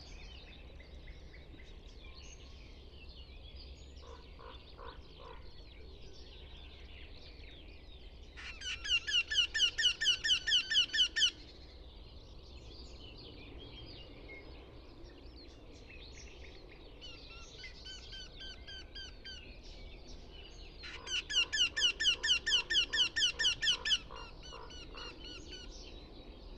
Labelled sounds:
Eurasian Wryneck (Jynx torquilla)
- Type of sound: song